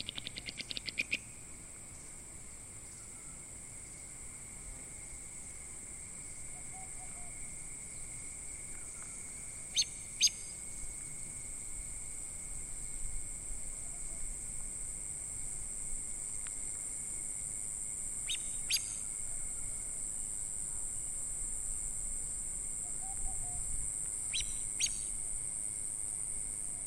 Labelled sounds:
Raja Shelduck (Radjah radjah)
- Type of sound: call